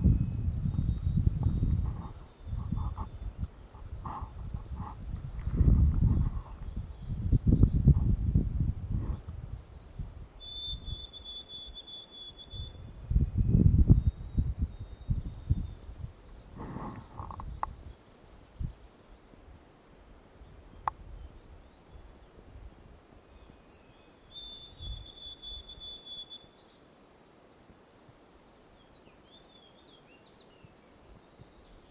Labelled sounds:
White-throated Sparrow (Zonotrichia albicollis)
- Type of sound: song